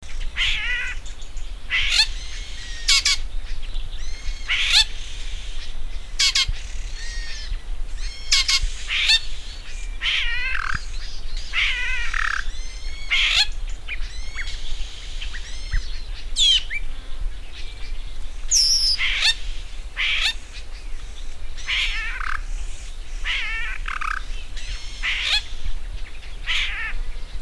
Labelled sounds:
Crested Drongo (Dicrurus forficatus)
- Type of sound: song
- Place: Northeast Montagne des Français, Madagascar
- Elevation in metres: 140
- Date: 2021-06-21 12:40